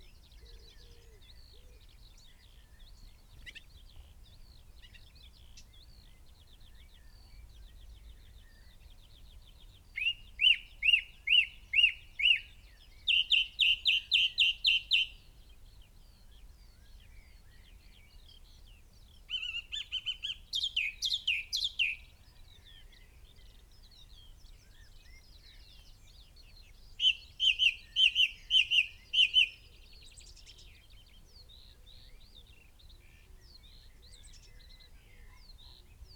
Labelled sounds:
Song Thrush (Turdus philomelos)
- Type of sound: song